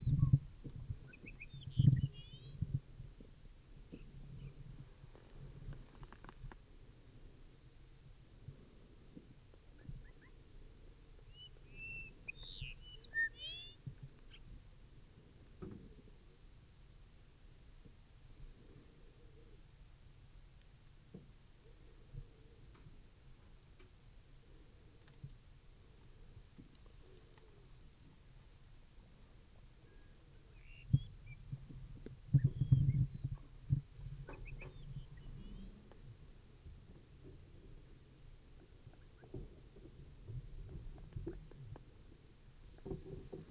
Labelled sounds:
Dupont's Lark (Chersophilus duponti)
- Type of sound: song
- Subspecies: duponti
- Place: Campo de Belchite (near Codo), Zaragoza, Aragon, Spain
- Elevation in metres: 260
- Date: 2023-04-08 21:30